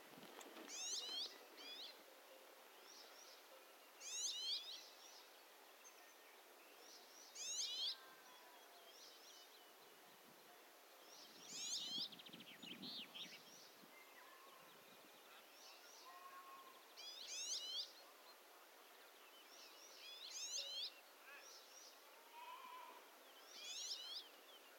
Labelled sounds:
Rock Sparrow (Petronia petronia)
- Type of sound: song
- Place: Serranía de Cuenca (La Huérguina), Cuenca, Castilla-La Mancha, Spain
- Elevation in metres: 1200
- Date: 2021-06-13 09:30